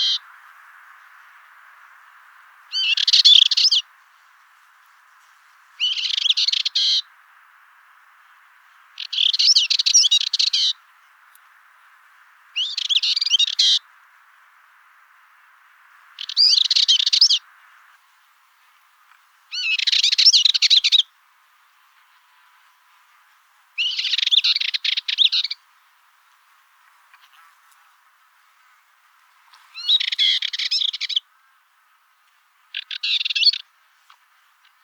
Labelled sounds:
Dartford Warbler (Curruca undata)